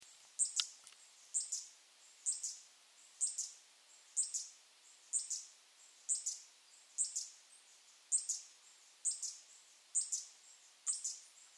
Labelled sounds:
Lesser Violetear (Colibri cyanotus)
- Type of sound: song
- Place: Santuario Historico Machu Picchu, Urubamba, Cuzco, Peru
- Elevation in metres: 2800
- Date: 2013-08-02 14:50
- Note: Bosque secundario, selva inca. Individuo diferente cada 50 m aprox